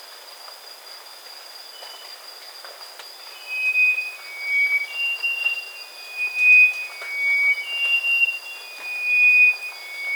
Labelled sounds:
Chestnut-breasted Wren (Cyphorhinus thoracicus)
- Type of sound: song
- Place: Montezuma Peak Road, Pueblo Rico, Risaralda, W Andes - Tatama National Park, Colombia
- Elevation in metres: 1600
- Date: 2020-01-29 14:30